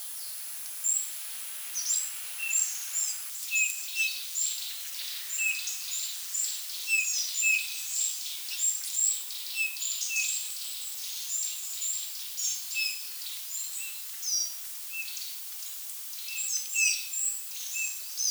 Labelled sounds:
Eurasian Bullfinch (Pyrrhula pyrrhula)